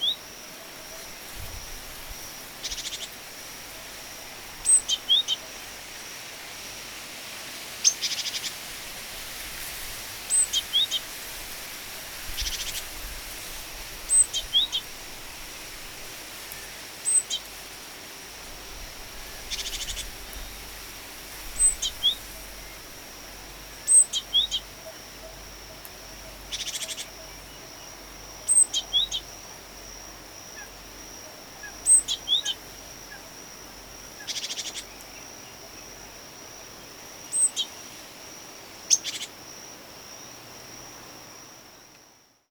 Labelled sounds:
Great Tit (Parus major)
- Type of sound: song